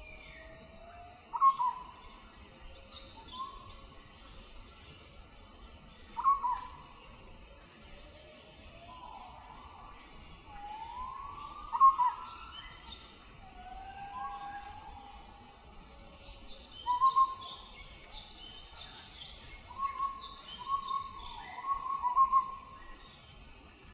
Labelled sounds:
Sunda Scimitar Babbler (Pomatorhinus bornensis)
- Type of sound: song